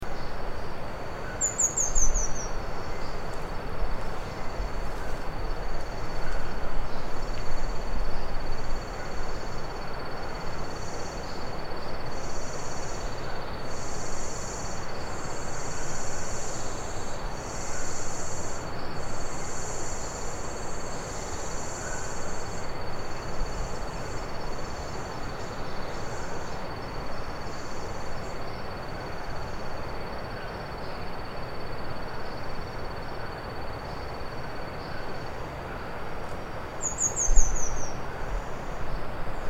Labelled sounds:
Pin-tailed Manakin (Ilicura militaris)
- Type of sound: song
- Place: Green Trail, Reserva Ecológica de Guapiaçu, RJ, Brazil
- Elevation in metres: 170
- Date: 2014-08-30 13:55